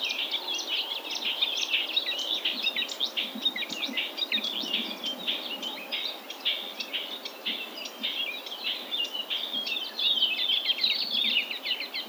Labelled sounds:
Marsh Warbler (Acrocephalus palustris)